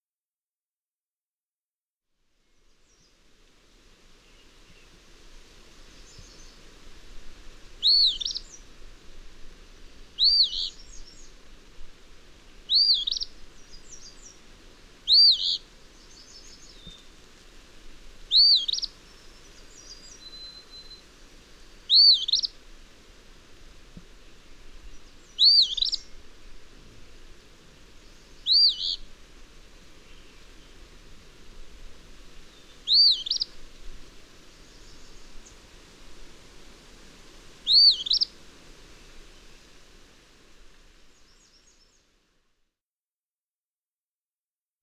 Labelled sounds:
Eastern Phoebe (Sayornis phoebe)
- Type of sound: song
- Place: Mugaha Marsh, near Mackenzie, British Columbia, Canada
- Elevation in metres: 650
- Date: 2017-06-18 10:30
- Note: One of a pair of Eastern Phoebes nesting in Mugaha Marsh by the banding station